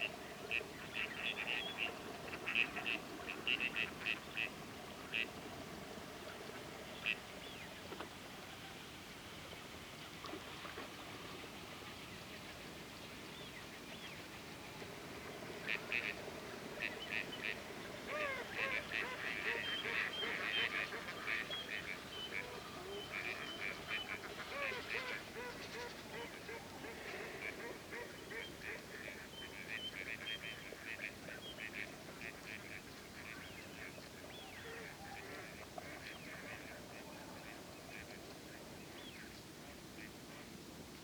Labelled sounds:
Gadwall (Mareca strepera)